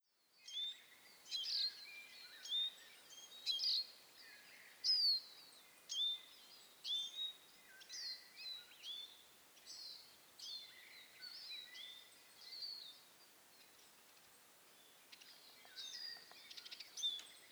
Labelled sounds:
Eurasian Siskin (Spinus spinus)
- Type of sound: call, flight call, song
- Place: Väänikvere, Tartu, Tartu maakond, Estonia
- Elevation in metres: 60
- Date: 2020-03-31 08:00